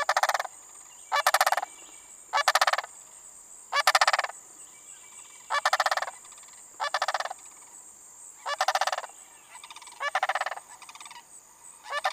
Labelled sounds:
Sandhill Crane (Antigone canadensis)